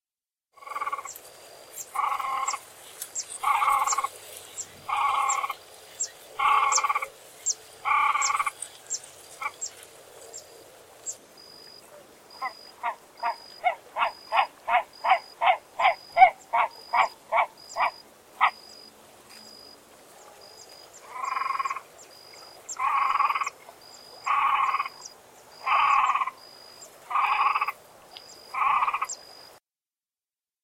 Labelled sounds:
Great Crested Grebe (Podiceps cristatus)
- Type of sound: song
- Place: Borgo, Haute-Corse, Corse, France
- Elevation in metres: 0
- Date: 2019-05-05 09:30